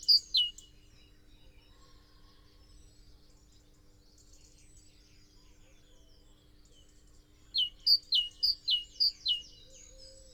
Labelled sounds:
Great Tit (Parus major)